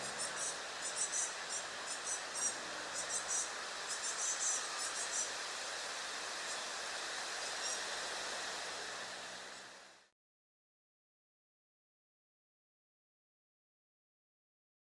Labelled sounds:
Great Tit (Parus major)
- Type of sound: begging call